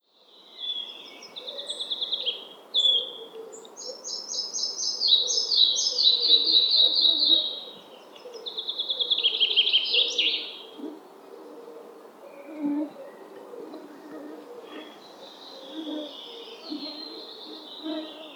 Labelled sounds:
Red-breasted Flycatcher (Ficedula parva)
- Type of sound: song
- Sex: male
- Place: Stora Tuvan, Umeå, Västerbottens län, Sweden
- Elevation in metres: 0
- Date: 2016-05-28 06:30